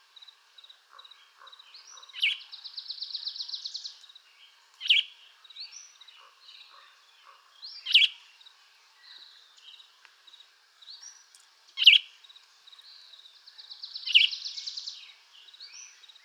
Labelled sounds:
Plumbeous Vireo (Vireo plumbeus)
- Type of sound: song